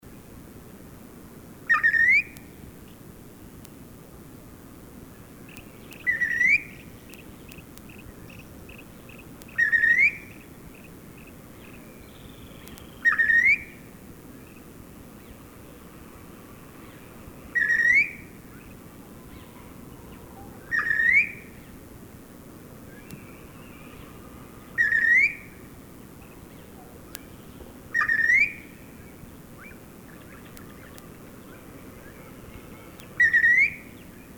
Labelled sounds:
Watkins's Antpitta (Grallaria watkinsi)
- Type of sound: call
- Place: Manabí: Río Ayampe, Ecuador
- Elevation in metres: 100
- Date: 1990-12-30